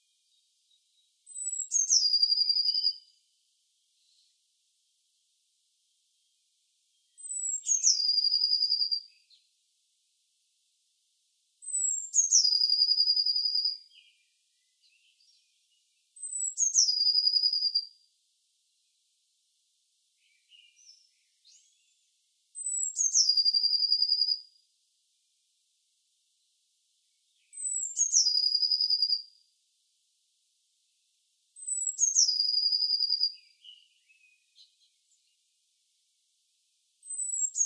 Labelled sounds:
Eurasian Blue Tit (Cyanistes caeruleus)
- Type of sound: song